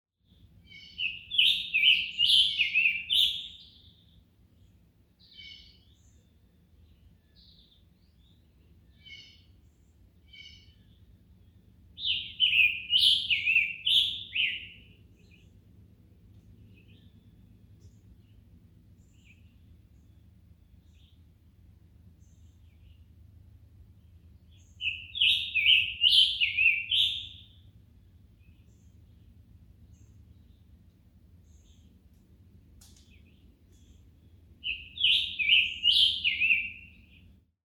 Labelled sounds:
Scarlet Tanager (Piranga olivacea)
- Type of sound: song
- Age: adult
- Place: Hamilton, Hamilton Division, Ontario, Canada
- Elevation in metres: 200
- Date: 2020-07-25 09:00
- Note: Some noise reduction applied